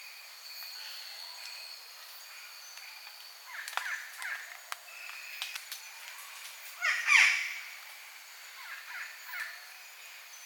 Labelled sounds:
Blue-backed Parrot (Tanygnathus sumatranus)
- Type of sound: call
- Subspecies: sumatranus
- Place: Pekuburan Kel.Mongan Moningka, Kota Tomohon, Sulawesi Utara, Indonesia
- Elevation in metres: 1100
- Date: 2022-09-23 06:30